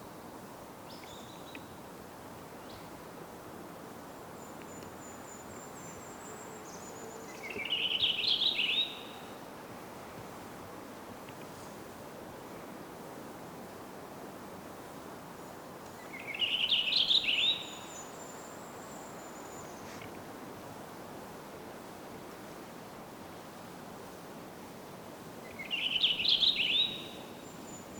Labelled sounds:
Purple Finch (Haemorhous purpureus)
- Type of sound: song